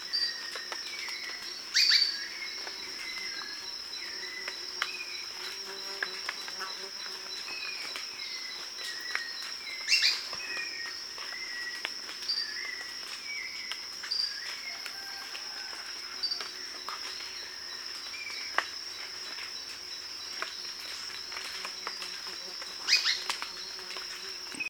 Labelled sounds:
White-throated Spadebill (Platyrinchus mystaceus)
- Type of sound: call